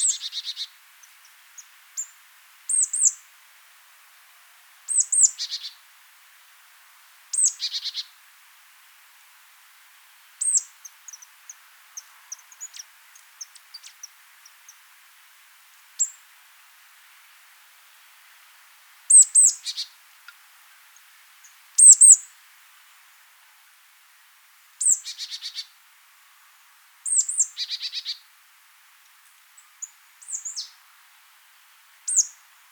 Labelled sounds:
Marsh Tit (Poecile palustris)
- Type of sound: call